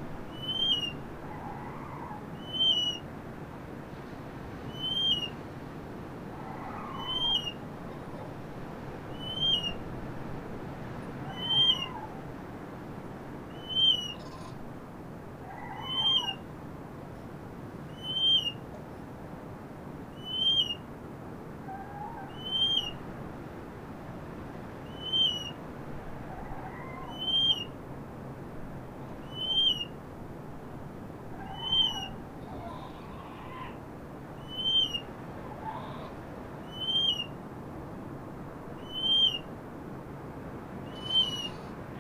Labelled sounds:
Black-bellied Storm Petrel (Fregetta tropica)
- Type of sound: song